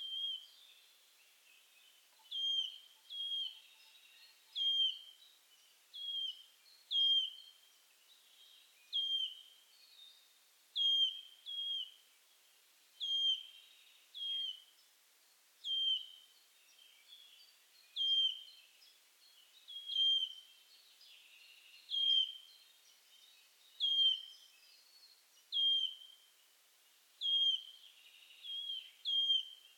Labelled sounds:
Wood Warbler (Phylloscopus sibilatrix)
- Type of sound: alarm call